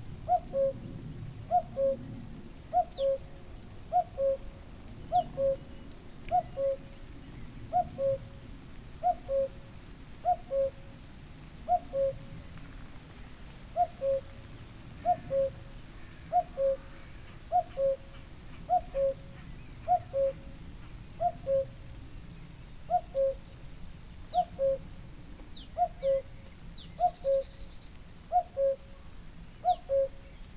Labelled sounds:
Common Cuckoo (Cuculus canorus)
- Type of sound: song